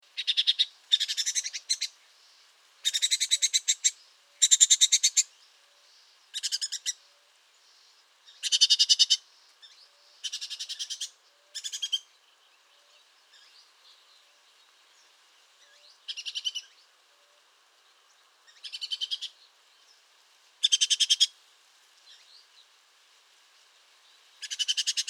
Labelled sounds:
Bullock's Oriole (Icterus bullockii)
- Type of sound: begging call
- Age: adult, juvenile
- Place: Portal, Arizona, United States
- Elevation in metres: 1400
- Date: 2022-07-31 06:07
- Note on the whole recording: begging calls of juvenile that was out of the nest, but not really fledged, not flying out of its tree; bill short and wide, tail medium; interval shortened at 2:08, 2:50; a few short rasps, e.g., after 4:16 and 3:42 were by the adult female coming to feed it; [can't check both "uncertain" and "female" for sex at the same time]